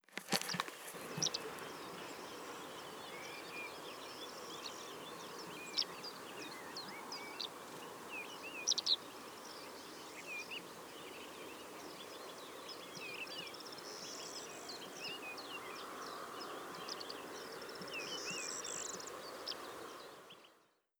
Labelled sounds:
Greater Short-toed Lark (Calandrella brachydactyla)
- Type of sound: flight call
- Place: Cordes-sur-Ciel), Tarn, Occitanie, France
- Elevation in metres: 180
- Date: 2024-04-13 09:20